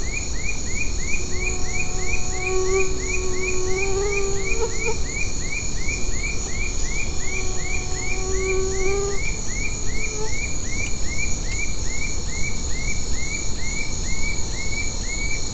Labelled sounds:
Black-breasted Puffbird (Notharchus pectoralis)